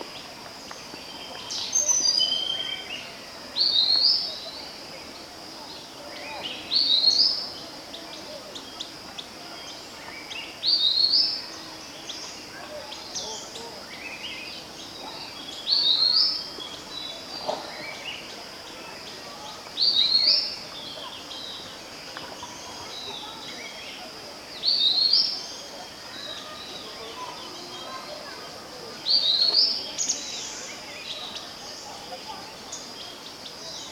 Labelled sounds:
Grey-headed Canary-flycatcher (Culicicapa ceylonensis)
- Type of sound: full song